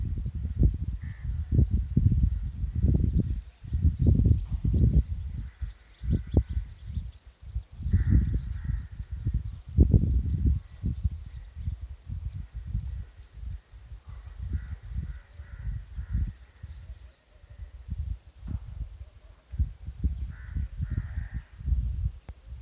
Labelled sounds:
Indian Silverbill (Euodice malabarica)
- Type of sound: call
- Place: Kadapa, Andhra Pradesh, India
- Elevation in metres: 160
- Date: 2019-06-01 18:00
- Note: A flock was preparing to roost by a thicket and started calling as they felt my presence